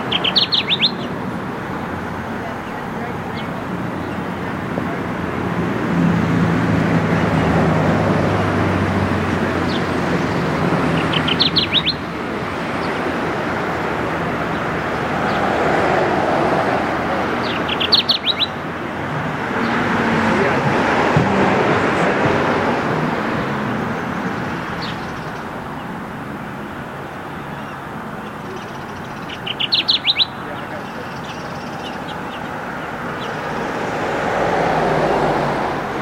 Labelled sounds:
Kirtland's Warbler (Setophaga kirtlandii)
- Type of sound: song